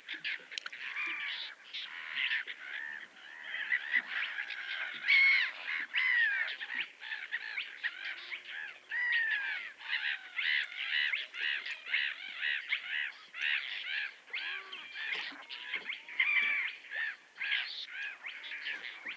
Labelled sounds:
Spotted Crake (Porzana porzana)
- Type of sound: song